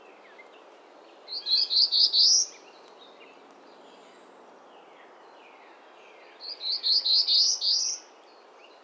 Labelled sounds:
Black-throated Blue Warbler (Setophaga caerulescens)
- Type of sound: song
- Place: Manomet Bird Observatory, Manomet, Plymouth County, Massachusetts, United States
- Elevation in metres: 20
- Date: 2010-05-20